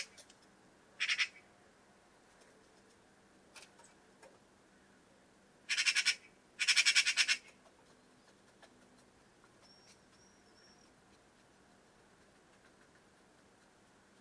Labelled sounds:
Hooded Crow (Corvus cornix)
- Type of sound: call